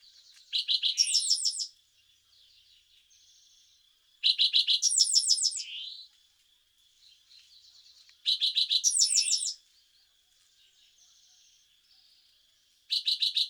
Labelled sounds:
Spotted Towhee (Pipilo maculatus)
- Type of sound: call, song
- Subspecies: oaxacae
- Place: San Agustín Etla, Oaxaca, Mexico
- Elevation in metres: 1800
- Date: 2020-07-19 08:30
- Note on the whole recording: wildtronics mono amplified, Tascam Dr05 normalized -10db, aufilter